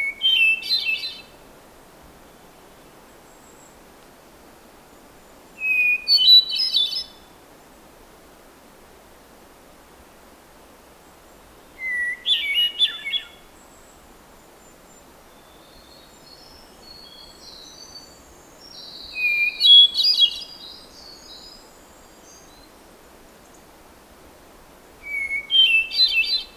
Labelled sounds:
Hermit Thrush (Catharus guttatus)
- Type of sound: song